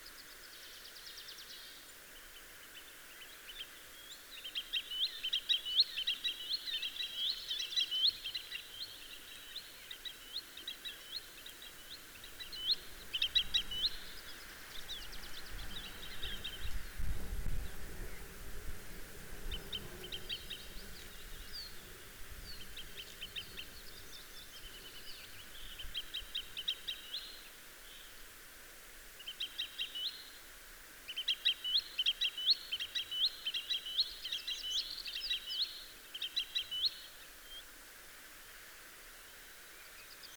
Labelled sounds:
Green Sandpiper (Tringa ochropus)
- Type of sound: song